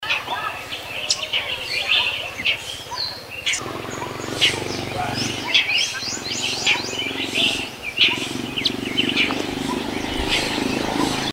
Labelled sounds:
Indochinese Roller (Coracias affinis)
- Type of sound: call
- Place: Kaeng Krachan National Park Head Quarters, Phetchaburi, Thailand
- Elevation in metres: 125
- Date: 2012-01-26
- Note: Sitting on a wire over the road hence the traffic noise